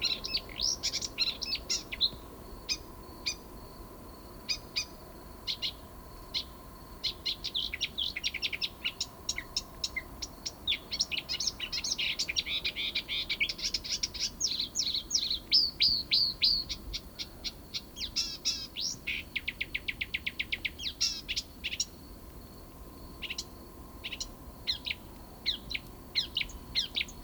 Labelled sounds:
Marsh Warbler (Acrocephalus palustris)
- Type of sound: song